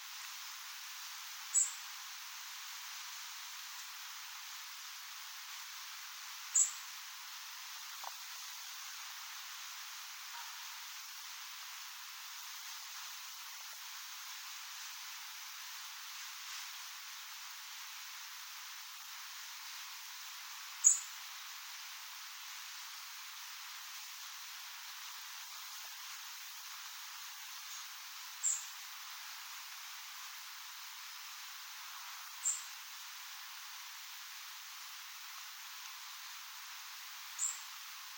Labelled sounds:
European Robin (Erithacus rubecula)
- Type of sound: call
- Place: Westbroek, De Bilt, Utrecht, Netherlands
- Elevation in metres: 0
- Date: 2018-10-08 15:24
- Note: Hi-Q (Free)